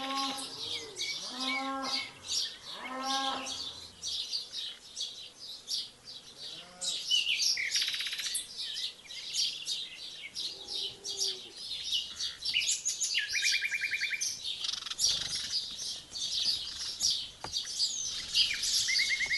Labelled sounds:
House Sparrow (Passer domesticus)